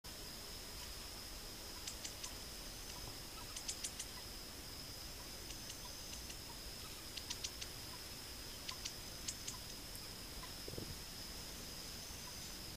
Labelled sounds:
Zitting Cisticola (Cisticola juncidis)
- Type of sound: call
- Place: brazo del este, sevilla, andalucía, Spain
- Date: 2016-08-13